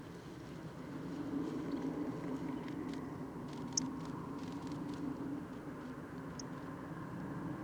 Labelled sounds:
Yellowhammer (Emberiza citrinella)
- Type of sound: call, flight call
- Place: Moisson, Yvelines, Île-de-France, France
- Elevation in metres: 30
- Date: 2018-11-24 09:00